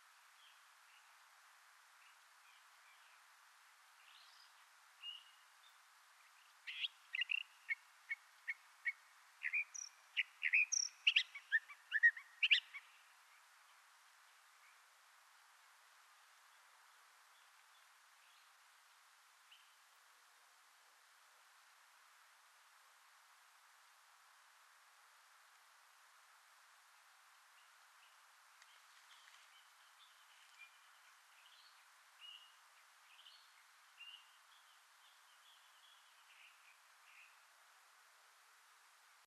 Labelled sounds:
California Thrasher (Toxostoma redivivum)
- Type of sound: song